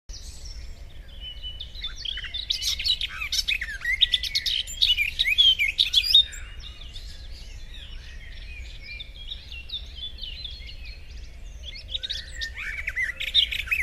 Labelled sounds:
Garden Warbler (Sylvia borin)
- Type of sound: song
- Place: Brandenburg (near Heidesee), Brandenburg, Germany
- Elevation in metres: 30
- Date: 2017-05-11 04:35